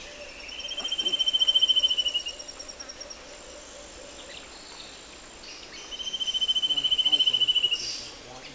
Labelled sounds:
Little Bronze Cuckoo (Chrysococcyx minutillus)
- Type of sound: song
- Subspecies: salvadorii
- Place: Babar, Maluku, Indonesia
- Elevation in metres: 50
- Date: 2014-10-18 09:00